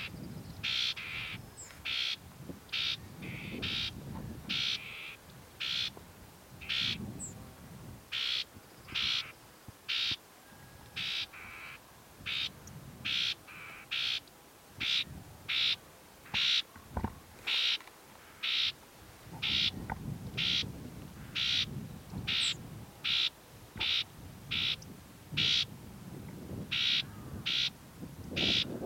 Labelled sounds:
Common Whitethroat (Curruca communis)
- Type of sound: alarm call